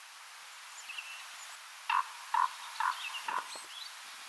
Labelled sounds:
Northern Raven (Corvus corax)
- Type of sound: call
- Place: Thorncombe Street, Surrey, England, United Kingdom
- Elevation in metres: 110
- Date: 2020-01-05 08:50